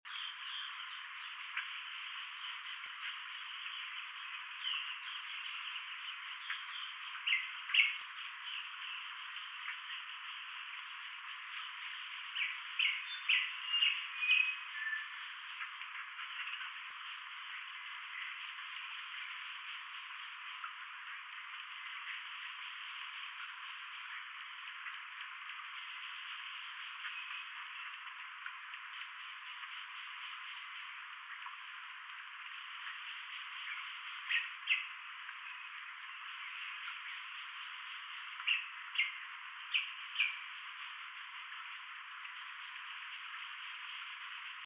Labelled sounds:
Yellow-lored Bristlebill (Bleda notatus)
- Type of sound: call
- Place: Gwassi Hills, Kenya
- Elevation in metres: 1880
- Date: 2014-11-04 09:30
- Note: A series of hesitant and questioning "tchu" notes delivered in sets of 2-5. Pitch slightly higher than elsewhere but otherwise matching well with the recordings from Minziro such as LNS107718. Not known in Kenya and yet to be assessed by rarities committee. Birds here could comprise an undescribed ssp. See also XC313986 and XC313987 for other vocalizations. Bird (one of two heard) passed through area quickly with mixed flock. Understory of humid remnant streamside forest